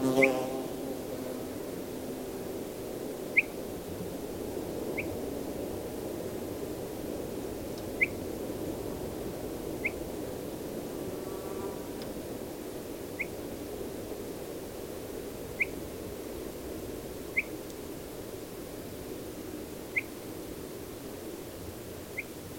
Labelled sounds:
Scott's Oriole (Icterus parisorum)